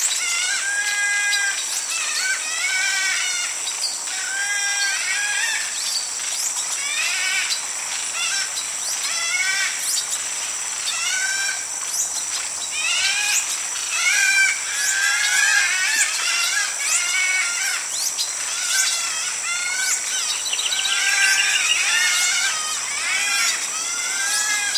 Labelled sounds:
Guianan Toucanet (Selenidera piperivora)
- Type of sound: song